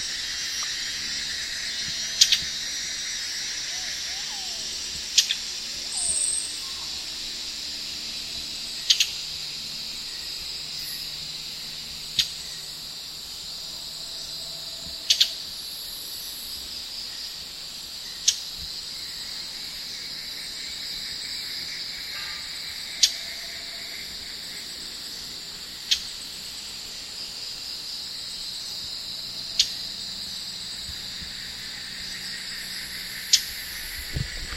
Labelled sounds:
Spectacled Spiderhunter (Arachnothera flavigaster)
- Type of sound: call